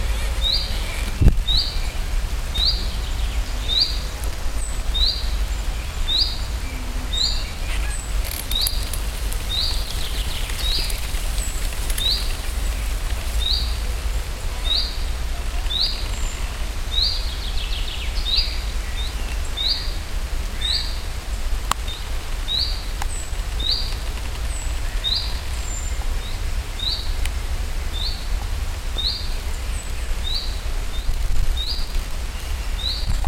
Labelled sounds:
Common Chiffchaff (Phylloscopus collybita)
- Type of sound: call
- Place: Palangos miesto savivaldybė (near Palanga), Palangos miesto savivaldybė, Klaipėda County, Lithuania
- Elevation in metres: 10
- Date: 2014-06-06 14:54
- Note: Beautiful patch of some 30 m tall mixed woodland. Singing in canopy. The other day heard some very similar call by P. Phoenicurus, but this must be heard in semi-open spaces, possibly not in the canopy mostly?